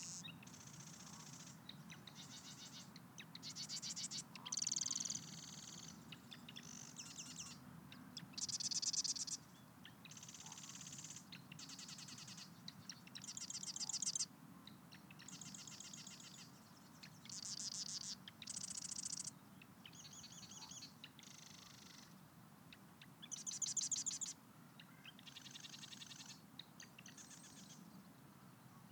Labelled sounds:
Marsh Wren (Cistothorus palustris)
- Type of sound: song